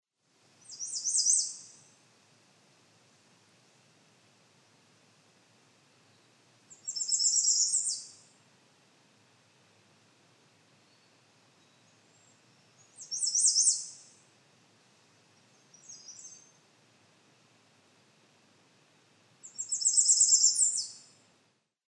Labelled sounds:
American Redstart (Setophaga ruticilla)
- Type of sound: song
- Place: Oneida Lake, NY, United States
- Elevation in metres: 50
- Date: 2008-06-13